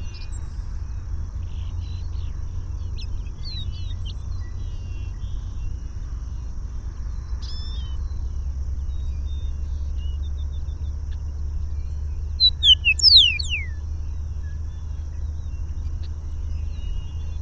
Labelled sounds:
Eastern Meadowlark (Sturnella magna)
- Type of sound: song